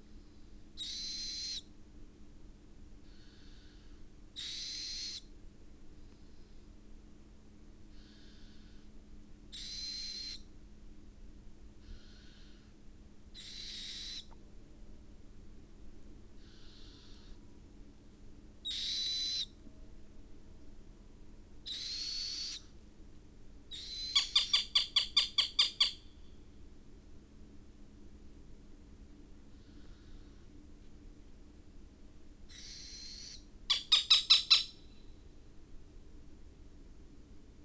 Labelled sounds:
Little Owl (Athene noctua)
- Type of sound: call